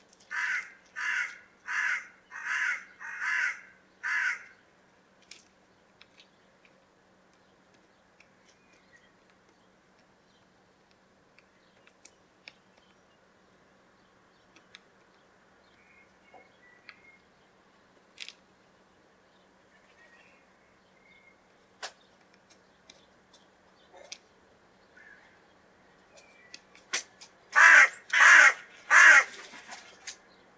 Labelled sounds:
Hooded Crow (Corvus cornix)
- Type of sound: call, subsong
- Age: adult, juvenile
- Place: Berlin-Kreuzberg, Germany
- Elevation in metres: 40
- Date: 2022-06-22 08:00
- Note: Foraging juvenile Hooded crows (Corvus cornix) under surveillance of an adult crow. Urban enviroment with basswood, maple and plane trees and various bushes nearby. Clear sky, ca. 20° C, light wind from sw. Recorded with a small hidden recorder close to the birds at a feeding place. NR and HPF applied